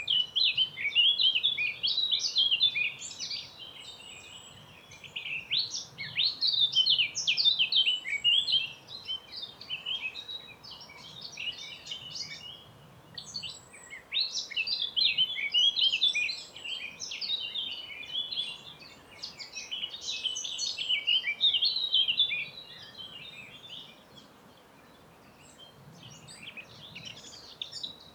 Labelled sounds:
Eurasian Blackcap (Sylvia atricapilla)